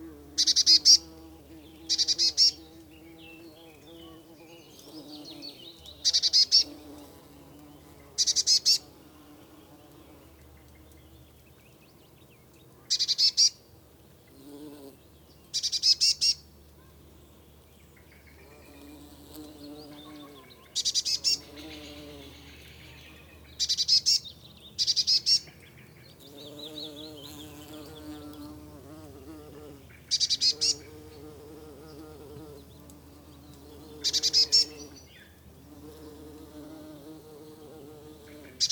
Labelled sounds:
Eurasian Blue Tit (Cyanistes caeruleus)
- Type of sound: song